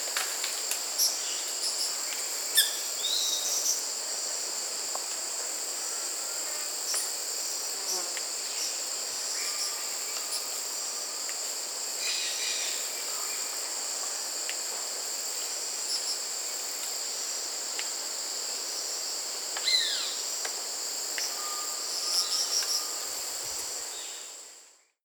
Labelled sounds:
Neotropical Palm Swift (Tachornis squamata)
- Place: Reserva Natural Palmarí, Rio Javarí, AM, Brazil
- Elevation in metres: 80
- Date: 2020-10-06 14:30